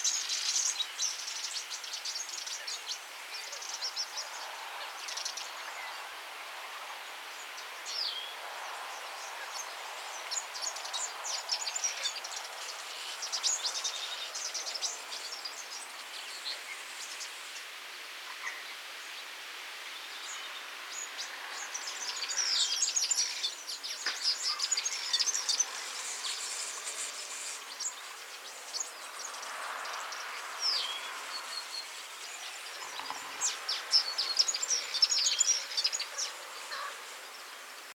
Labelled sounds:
Southern Red Bishop (Euplectes orix)
- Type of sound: song